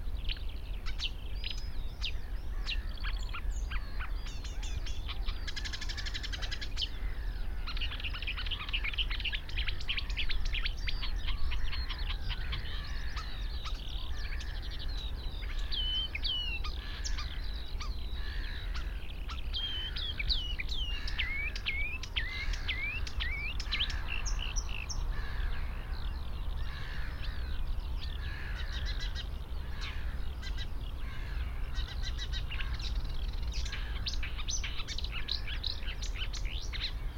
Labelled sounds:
Marsh Warbler (Acrocephalus palustris)
- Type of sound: song